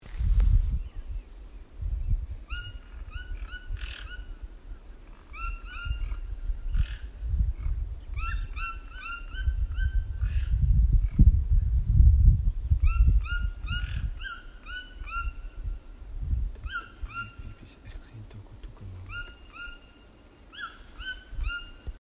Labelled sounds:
White-throated Toucan (Ramphastos tucanus)
- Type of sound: song
- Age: adult
- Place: Soure, Pará, Brazil
- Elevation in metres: 0
- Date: 2018-08-01 07:00
- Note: In fruiting tree with Toco Toucan